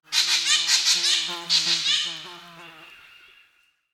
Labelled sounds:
Spangled Drongo (Dicrurus bracteatus)
- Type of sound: call
- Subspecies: baileyi
- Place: Kakadu National Park (near Kakadu), Northern Territory, Australia
- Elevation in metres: 20
- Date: 2012-10-27 08:30